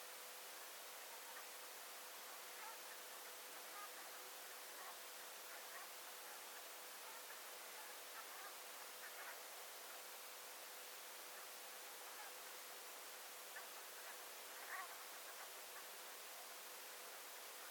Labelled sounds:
Brant Goose (Branta bernicla)
- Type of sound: nocturnal flight call
- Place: Augan, Morbihan, Bretagne, France
- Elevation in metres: 90
- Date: 2020-04-02 23:30